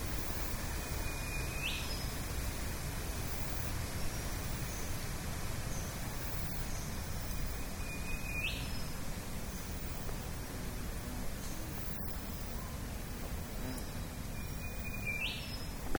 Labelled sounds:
Sulphur-vented Whistler (Pachycephala sulfuriventer)
- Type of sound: song